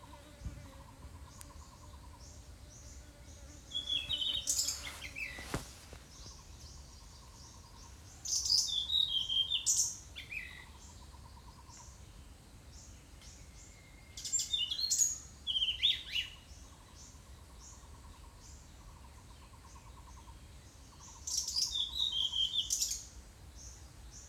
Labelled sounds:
Hainan Blue Flycatcher (Cyornis hainanus)